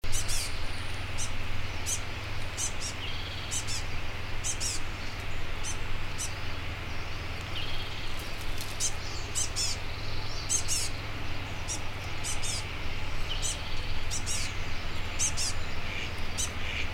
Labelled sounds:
Chestnut-backed Chickadee (Poecile rufescens)
- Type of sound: call
- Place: Blenkinsop Lake, Victoria, Vancouver Island, BC, Canada
- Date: 2013-04-26 11:05
- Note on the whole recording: presumably female; second adult near this bird at all times. Foraging. Recorded on a Marantz PMD661 recorder using a Sennheiser ME66 microphone